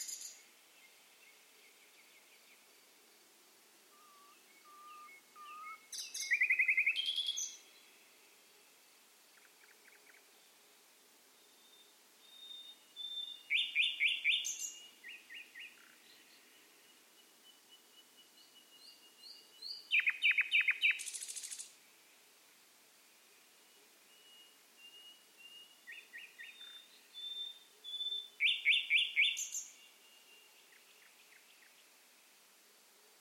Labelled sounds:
Common Nightingale (Luscinia megarhynchos)
- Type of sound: song